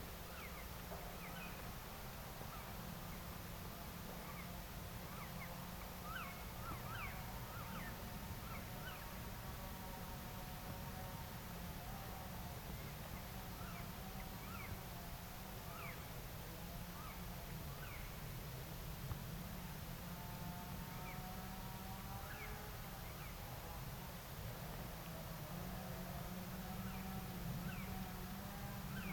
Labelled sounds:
Black Woodpecker (Dryocopus martius)
- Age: adult
- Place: Arrondissement de Commercy (near Amanty), Meuse, Grand Est, France
- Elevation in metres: 400
- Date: 2023-02-07 13:30
- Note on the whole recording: I heard 2 indivuals in a duet at the begining then, one bird was singing but I unfortunately didn't saw them Black woodpeckers were very active this day